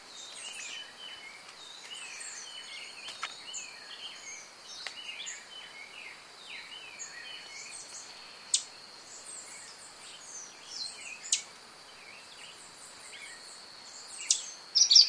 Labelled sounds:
Canada Warbler (Cardellina canadensis)